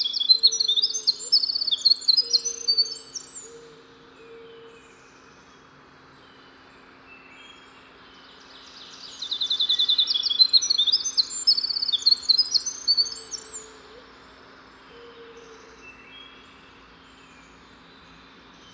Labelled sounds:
Winter Wren (Troglodytes hiemalis)
- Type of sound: song